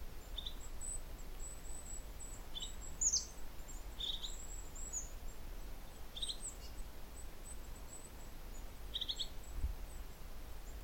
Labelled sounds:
European Crested Tit (Lophophanes cristatus)
- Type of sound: call